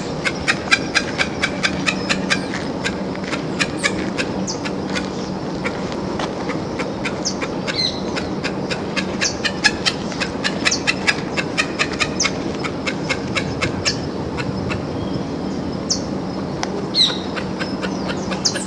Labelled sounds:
Grey-cowled Wood Rail (Aramides cajaneus)
- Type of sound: call